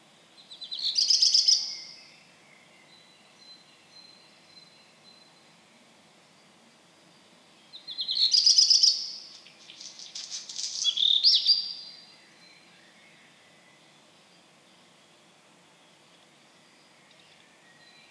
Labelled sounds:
Black Redstart (Phoenicurus ochruros)
- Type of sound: nocturnal flight call